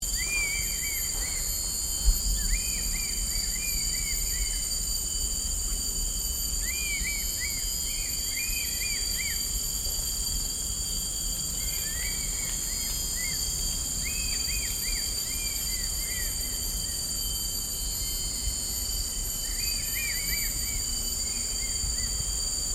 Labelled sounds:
Crested Serpent Eagle (Spilornis cheela)
- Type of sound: call, song
- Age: adult
- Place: Johor, Panti Forest Reserve, Bunker Trail, Malaysia
- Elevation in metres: 30
- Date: 2019-12-23 10:30